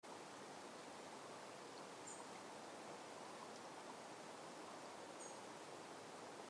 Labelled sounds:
European Robin (Erithacus rubecula)
- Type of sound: call
- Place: Bobingen / Schwettinger -in Bayern, Germany
- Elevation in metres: 516
- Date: 2018-11-10